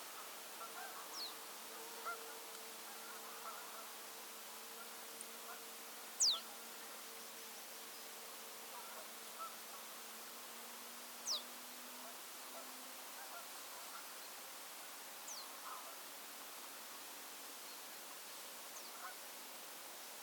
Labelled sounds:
Common Reed Bunting (Emberiza schoeniclus)
- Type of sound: flight call
- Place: Kalmthout, Antwerpen, Vlaanderen, Belgium
- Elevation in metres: 30
- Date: 2018-10-05 00:00